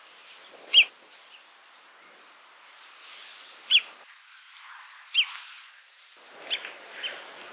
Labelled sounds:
Marsh Sandpiper (Tringa stagnatilis)
- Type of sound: call, call from the ground
- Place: Saint-Laurent-d'Aigouze, Gard, Occitanie, France
- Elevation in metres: 0
- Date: 2017-08-05 07:00